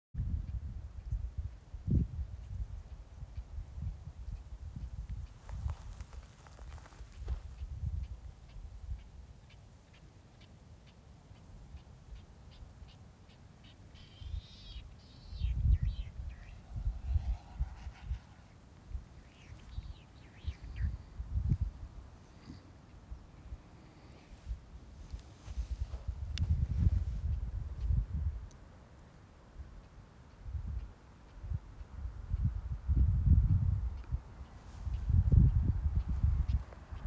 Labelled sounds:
Latham's Snipe (Gallinago hardwickii)
- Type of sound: flight call, Territorial call with wing noise
- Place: Kushiro, Kushiro District, Hokkaido, Japan
- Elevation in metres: 130
- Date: 2024-04-28 12:00